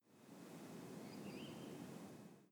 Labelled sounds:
Woodlark (Lullula arborea)
- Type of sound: nocturnal flight call
- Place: Cordes-sur-Ciel, Tarn, Occitanie, France
- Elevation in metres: 280
- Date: 2021-02-18 23:55
- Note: High-pass filtered (500Hz, 6dB). d100 + em272 clippy